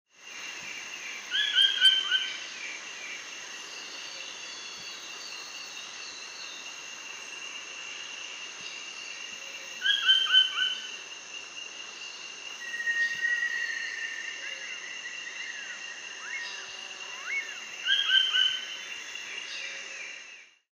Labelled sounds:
Buff-throated Foliage-gleaner (Automolus ochrolaemus)
- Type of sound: song
- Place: Mozeskreek area, W Suriname, Suriname
- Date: 2014-03-10 06:00